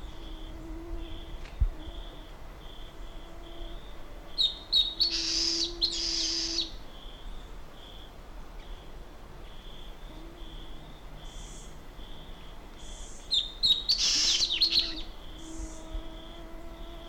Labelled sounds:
Streak-headed Antbird (Drymophila striaticeps)
- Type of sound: song